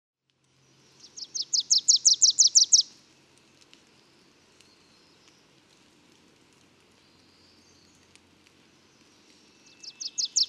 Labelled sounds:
Wilson's Warbler (Cardellina pusilla)
- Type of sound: song
- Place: Seward, Kenai Peninsula Borough, Alaska, United States
- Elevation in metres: 20
- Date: 2016-06-05 05:30